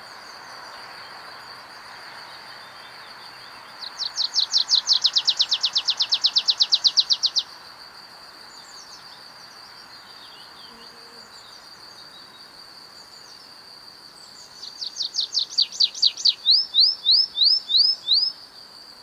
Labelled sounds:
Tree Pipit (Anthus trivialis)
- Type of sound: song